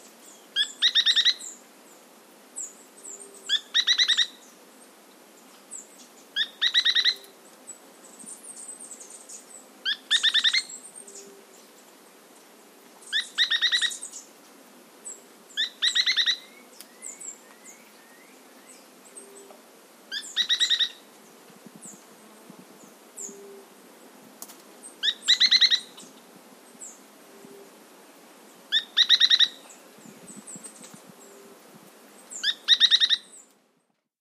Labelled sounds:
Spix's Spinetail (Synallaxis spixi)
- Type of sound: song
- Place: Itatiaia National Park - Agulhas Negras road, Brazil
- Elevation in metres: 2100
- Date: 2016-08-30 11:00